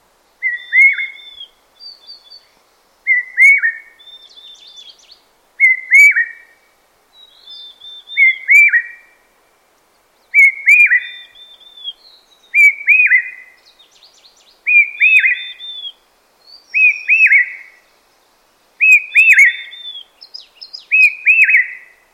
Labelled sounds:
Large Hawk-Cuckoo (Hierococcyx sparverioides)
- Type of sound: song
- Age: adult
- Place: Tang Jia He Nature Reserve, Sichuan, China
- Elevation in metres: 2500
- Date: 2016-05-20 11:00